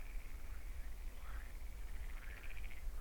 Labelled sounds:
Baillon's Crake (Zapornia pusilla)
- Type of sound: Contact call, call
- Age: adult
- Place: Arrondissement d'Abbeville (near Port-le-Grand), Somme, Hauts-de-France, France
- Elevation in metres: 0
- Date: 2021-05-30 02:06